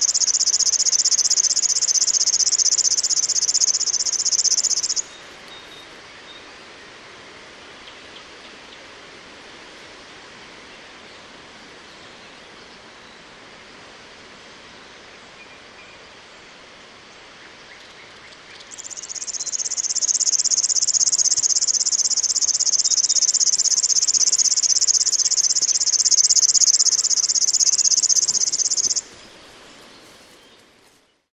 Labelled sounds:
River Warbler (Locustella fluviatilis)
- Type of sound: song